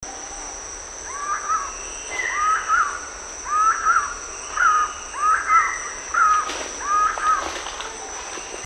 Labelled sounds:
Collared Puffbird (Bucco capensis)
- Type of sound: call
- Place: Fredberg proper approach trail, Sipaliwini, Suriname
- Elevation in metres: 130
- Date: 2019-07-28 18:40
- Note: Not sure whether to characterize these sounds as call or song. Response after pb